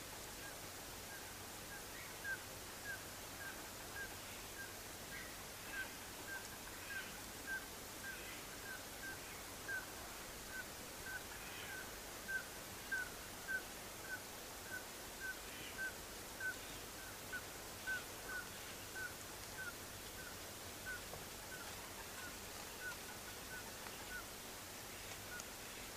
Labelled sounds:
Common Scoter (Melanitta nigra)
- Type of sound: nocturnal flight call
- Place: Pléhédel, Côtes-d'Armor, Bretagne, France
- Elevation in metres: 90
- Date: 2021-04-12 01:00